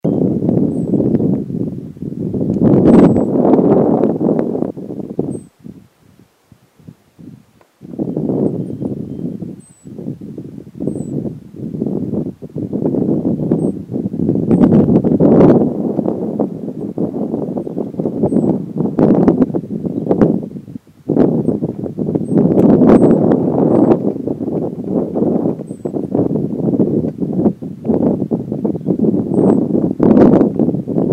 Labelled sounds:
Thick-billed Grasswren (Amytornis modestus)
- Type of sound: call
- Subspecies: modestus
- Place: Lyndhurst, South Australia, Australia
- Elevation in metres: 150
- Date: 2015-06-01 07:30